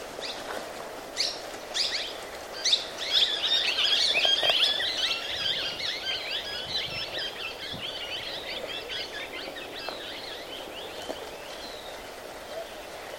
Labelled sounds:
Plum-headed Parakeet (Psittacula cyanocephala)
- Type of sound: call
- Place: Sinhagad valley, Pune, Maharashtra, India
- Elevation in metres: 750
- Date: 2011-01-28 08:38